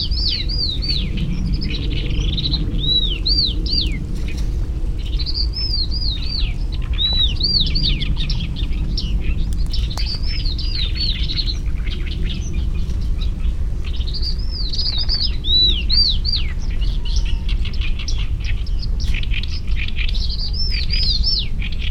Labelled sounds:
Vinous-throated Parrotbill (Sinosuthora webbiana)
- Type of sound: song